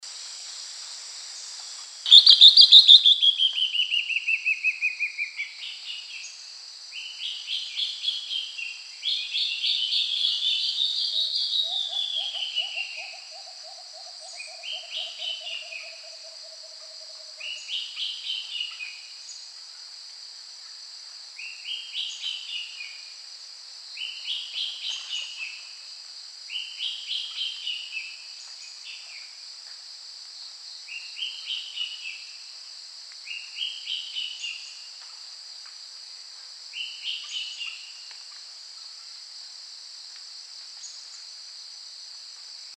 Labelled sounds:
Philippine Hawk-Cuckoo (Hierococcyx pectoralis)
- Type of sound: song
- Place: Nug-As Forest, Alcoy, Cebu, Central Visayas, Philippines
- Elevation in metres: 750
- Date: 2020-02-29 10:57